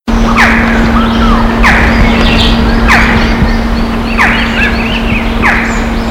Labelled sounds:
Barred Forest Falcon (Micrastur ruficollis)
- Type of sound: song